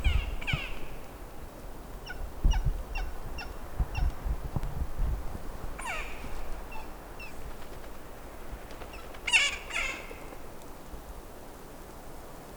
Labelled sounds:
Magellanic Woodpecker (Campephilus magellanicus)
- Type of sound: call
- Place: Curacautín, Malleco, Araucanía, Chile
- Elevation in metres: 1300
- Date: 2019-11-26 14:00